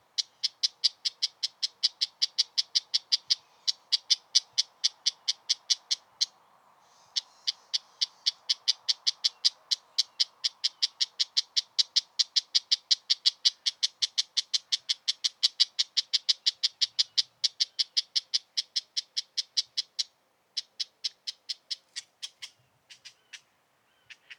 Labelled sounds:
Red-backed Shrike (Lanius collurio)
- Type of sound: alarm call
- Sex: female
- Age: adult
- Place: Chassey, Côte-d'Or, Bourgogne-Franche-Comté, France
- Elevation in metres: 360
- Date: 2021-08-09 09:20